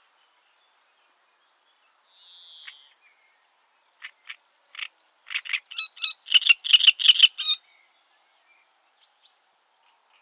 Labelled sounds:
Great Reed Warbler (Acrocephalus arundinaceus)
- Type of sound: song